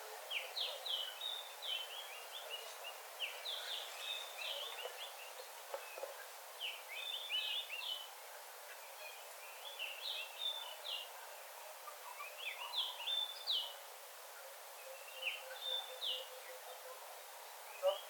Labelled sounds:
White-browed Scrub Robin (Cercotrichas leucophrys)
- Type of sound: song
- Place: Ngorongoro, Arusha Region, Tanzania
- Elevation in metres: 1100
- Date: 2018-06-13 10:00
- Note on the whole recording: In the forest, during a hunting party with the Hadzabe tribe